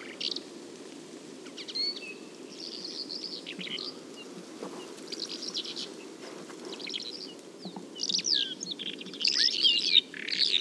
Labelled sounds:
Bimaculated Lark (Melanocorypha bimaculata)
- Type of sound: song